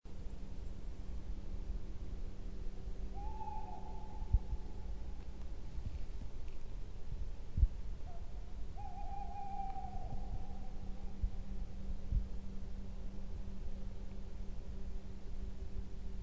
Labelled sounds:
Tawny Owl (Strix aluco)
- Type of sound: call, song
- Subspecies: aluco
- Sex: male
- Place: Podolsky District, Moskovskaya oblast, Russian Federation
- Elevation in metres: 300
- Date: 2008-03-15 22:30